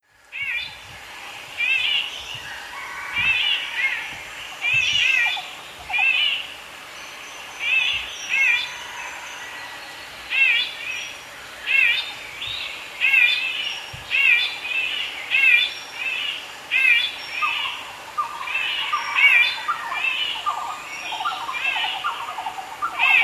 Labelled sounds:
Grey-eyed Bulbul (Iole propinqua)
- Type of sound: song
- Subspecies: propinqua
- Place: Tambon Hin Tung, Amphoe Mueang Nakhon Nayok, Chang Wat Nakhon Nayok, Thailand
- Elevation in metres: 750
- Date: 2019-03-21 09:00